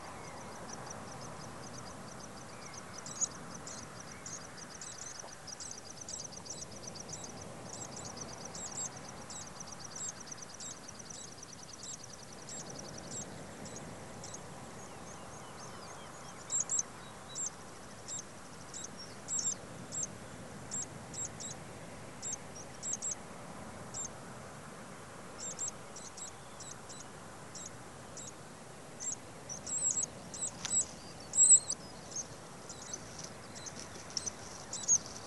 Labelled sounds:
Meadow Pipit (Anthus pratensis)
- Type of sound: begging call
- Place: Coddstown, Wexford, County Wexford, Ireland
- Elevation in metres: 0
- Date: 2022-05-11 07:00